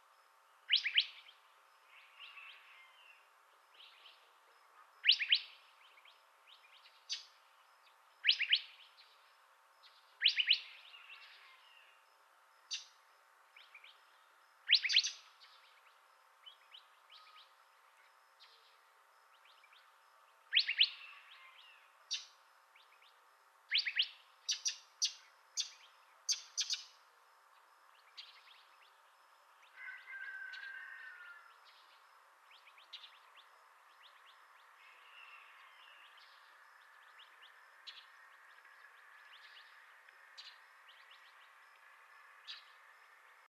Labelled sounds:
Curve-billed Thrasher (Toxostoma curvirostre)
- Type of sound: call